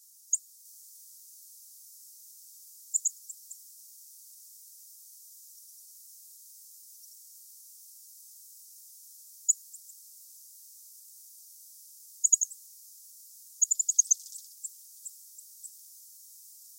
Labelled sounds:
Yellow-bridled Finch (Melanodera xanthogramma)
- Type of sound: call
- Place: San Clemente, Talca, VII Región, Chile
- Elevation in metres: 2400
- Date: 2015-04-21 15:00